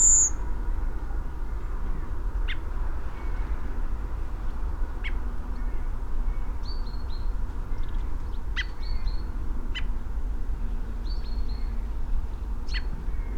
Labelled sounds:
Redwing (Turdus iliacus)
- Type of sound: call, flight call
- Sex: male
- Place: Ryedale District (near West Lutton), North Yorkshire, England, United Kingdom
- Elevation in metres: 100
- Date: 2008-01-07 08:53
- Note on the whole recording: Redwing calls soundscape ... not filtered ... parabolic reflector ... automotive noise ... and sheep